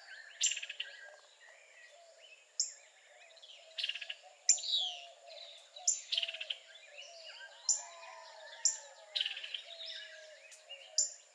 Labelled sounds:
Summer Tanager (Piranga rubra)
- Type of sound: call